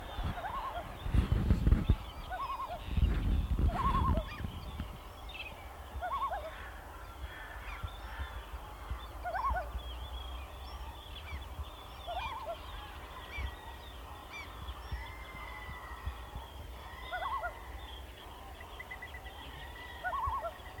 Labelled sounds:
Common Loon (Gavia immer)
- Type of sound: call
- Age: adult
- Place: Dalvik, Dalvíkurbyggð, Iceland
- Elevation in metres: 10
- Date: 2023-07-11 08:00